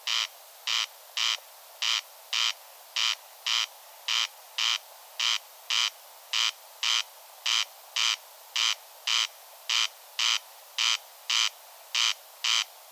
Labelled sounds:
Corn Crake (Crex crex)
- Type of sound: song